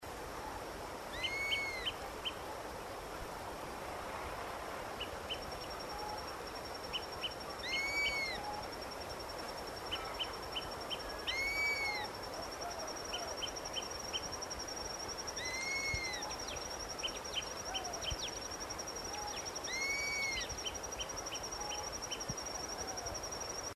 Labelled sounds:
Dusky-capped Flycatcher (Myiarchus tuberculifer)
- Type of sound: song
- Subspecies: atriceps
- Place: El Airo, Espindola, Loja, Ecuador
- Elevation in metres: 1800
- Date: 2013-01-10 14:30